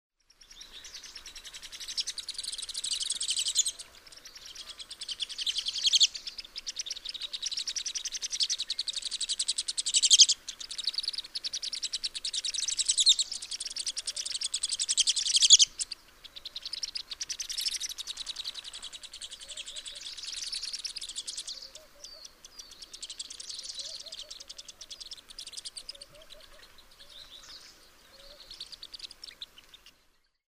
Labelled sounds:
African Silverbill (Euodice cantans)
- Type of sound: call
- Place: Ayn Hamran, Dhofar Governorate, Oman
- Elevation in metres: 110
- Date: 2023-01-25 07:30
- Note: INteraction calls